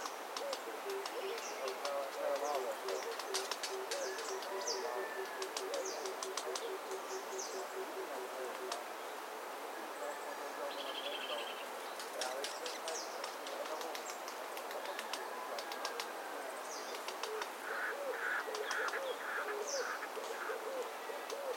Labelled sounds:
Abyssinian Woodpecker (Dendropicos abyssinicus)